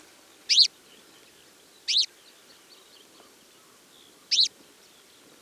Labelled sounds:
Richard's Pipit (Anthus richardi)
- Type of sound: call, flight call
- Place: Kabansky District, Buryatia, Russian Federation
- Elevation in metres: 460
- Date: 2019-06-23 05:00